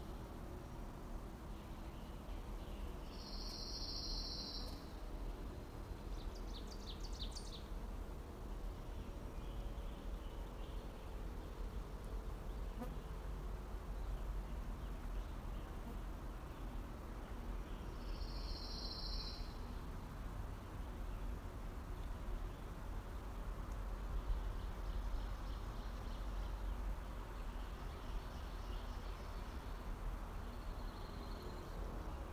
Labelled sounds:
Ovenbird (Seiurus aurocapilla)
- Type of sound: song